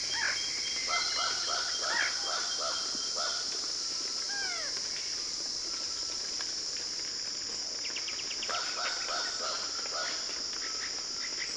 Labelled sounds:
Long-billed Crow (Corvus validus)
- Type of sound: call